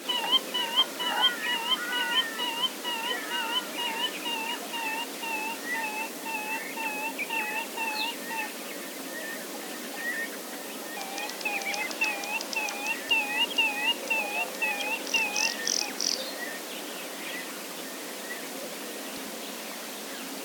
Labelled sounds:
Red-chested Flufftail (Sarothrura rufa)
- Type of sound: call
- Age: adult
- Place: City of Matlosana (near Klerksdorp), Southern DC, North West, South Africa
- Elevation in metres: 1400
- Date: 2021-08-20 08:30
- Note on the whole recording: This is a combination of three calls from the bird at a wetland. The last section has calling female African Snipe, interspersed with the deeper call of the Red-chested Flufftail